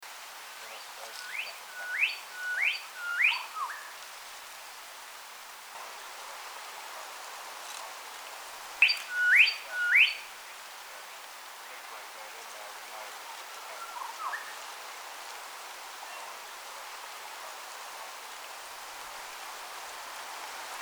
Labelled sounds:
Gilbert's Whistler (Pachycephala inornata)
- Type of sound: call
- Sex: male
- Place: Gluepot nr Taylorville Station, South Australia, Australia
- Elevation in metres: 70
- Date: 2015-10-22 11:20